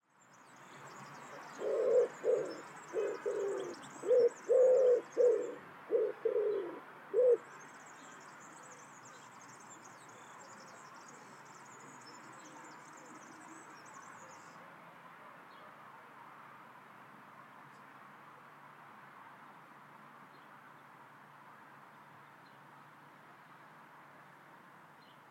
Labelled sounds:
Common Wood Pigeon (Columba palumbus)
- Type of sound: song
- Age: adult
- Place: Głogów (near Ruszowice), głogowski, Województwo dolnośląskie, Poland
- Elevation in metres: 100
- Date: 2023-07-15 17:40
- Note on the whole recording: garden with scattered trees (3 series)